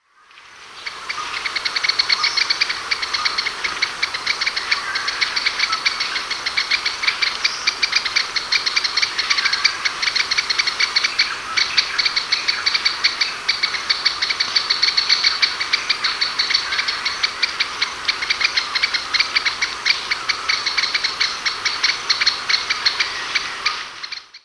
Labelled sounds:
Hill Prinia (Prinia superciliaris)
- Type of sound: call
- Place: Tambon Mae Ai, Amphoe Mae Ai, Chang Wat Chiang Mai, Thailand
- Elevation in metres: 1400
- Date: 2016-03-03 10:00